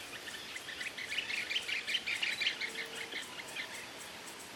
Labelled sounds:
Yellow Tyrannulet (Capsiempis flaveola)
- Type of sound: song
- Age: adult
- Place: Caturaí-Goiás Rio dos peixes, Brazil
- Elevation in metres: 700
- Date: 2023-05-07 9:00
- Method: in the hand